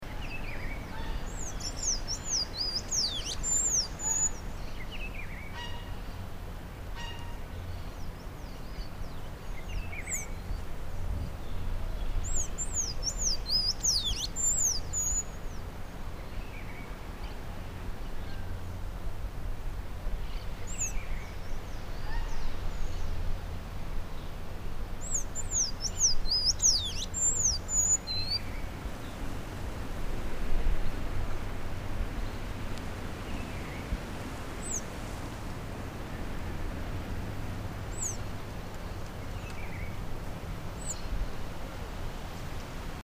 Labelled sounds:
Sayaca Tanager (Thraupis sayaca)
- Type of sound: call, song
- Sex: male
- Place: Pirenópolis, Goiás, Brazil
- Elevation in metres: 800
- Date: 2013-09-11 08:00
- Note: Small bird singing and calling from shrubs